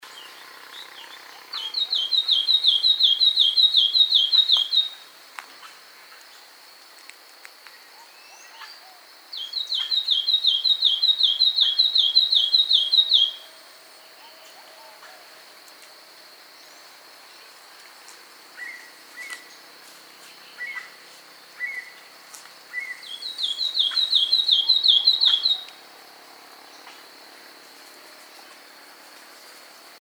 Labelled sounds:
Olivaceous Greenlet (Hylophilus olivaceus)
- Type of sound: song
- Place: Afluente, San Martin, Peru
- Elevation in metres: 1400
- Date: 2013-07-01 09:30
- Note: Response to playback from a bird perched about 4m up in roadside second growth at edge of clearings. Chased away after these songs by Cacicus uropygialis